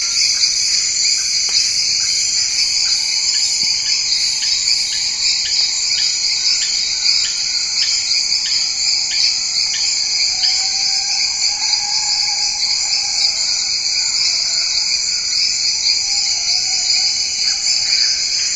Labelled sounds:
Marbled Wood Quail (Odontophorus gujanensis)
- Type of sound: song
- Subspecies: gujanensis
- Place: Tapajos National Forest, Bacia 363, Santarém, PA, Brazil
- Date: 2011-01-24
- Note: It´s very distance. primarry forest. Also White-whiskered Spider-monkey